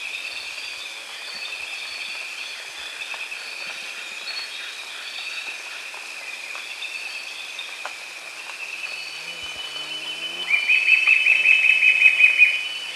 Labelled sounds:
East Amazonian Fire-eye (Pyriglena leuconota)